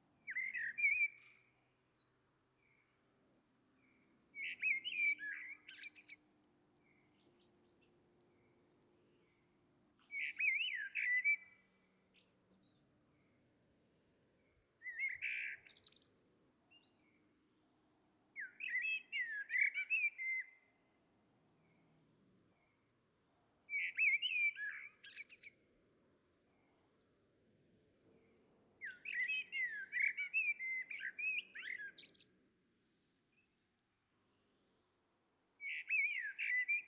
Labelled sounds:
Common Blackbird (Turdus merula)
- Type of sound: song